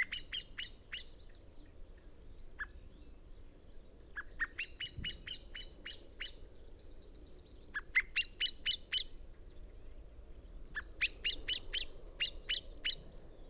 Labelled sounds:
Common Blackbird (Turdus merula)